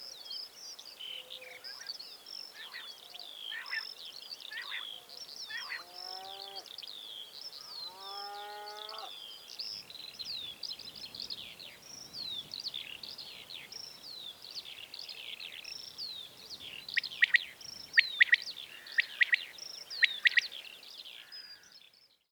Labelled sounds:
Common Quail (Coturnix coturnix)